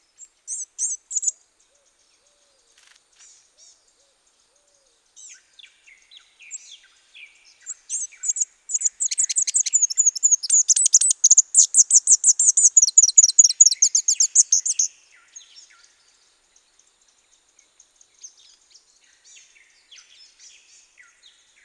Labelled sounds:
Western Spindalis (Spindalis zena)
- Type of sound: song